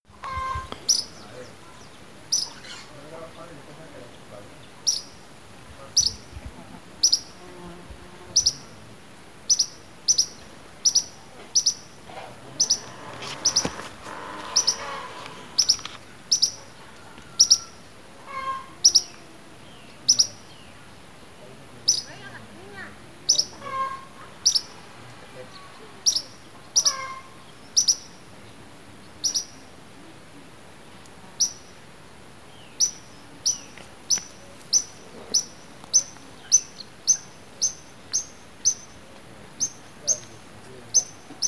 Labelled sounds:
Spotted Tody-Flycatcher (Todirostrum maculatum)
- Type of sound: song
- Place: Laguna el peregrino, Caqueta, Colombia
- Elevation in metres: 160
- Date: 2018-12-17 10:57